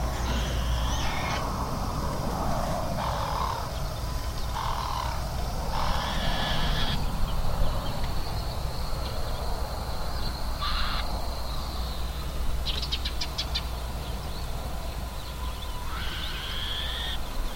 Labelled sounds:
Black-winged Kite (Elanus caeruleus)
- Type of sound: call
- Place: Graaff-Reinet, Western District, Eastern Cape, South Africa
- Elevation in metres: 800
- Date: 2014-09-07 11:00
- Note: All the other sounds of Black-shouldered Kite are from Australia. I tried Back-winged Kite and that gave me only sounds from Asia. Is the African bird the same as the Australian bird?